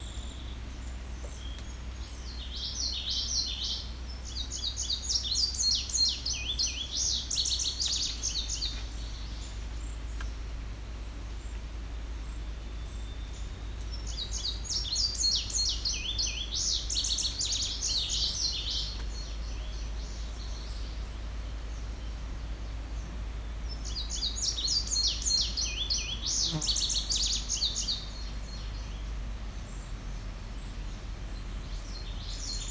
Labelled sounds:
Indigo Bunting (Passerina cyanea)
- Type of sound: song
- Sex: male
- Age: adult
- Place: Galien Township (near Galien), Berrien County, Michigan, United States
- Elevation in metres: 220
- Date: 2020-07-13 18:37
- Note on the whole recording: Singing in a marshy area surrounded by woods Both male and female were visible